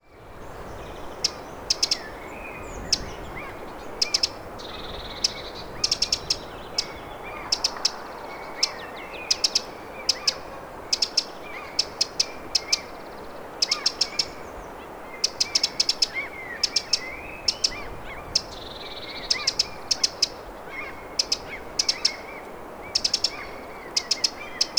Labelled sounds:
Eurasian Wren (Troglodytes troglodytes)
- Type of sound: alarm call
- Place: Kullavik, Kungsbacka, Halland, Sweden
- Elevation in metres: 10
- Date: 2017-05-08 11:56